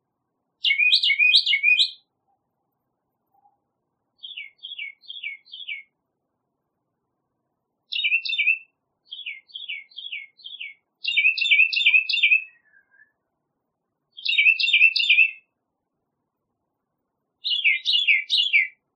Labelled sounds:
Northern Mockingbird (Mimus polyglottos)
- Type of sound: call